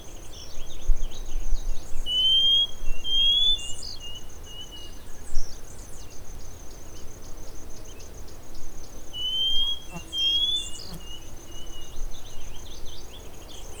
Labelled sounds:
Striped Cuckoo (Tapera naevia)
- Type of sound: call
- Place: Rio João Mendes, Niterói, Rio de Janeiro, Brazil
- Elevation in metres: 0
- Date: 2020-11-25 07:30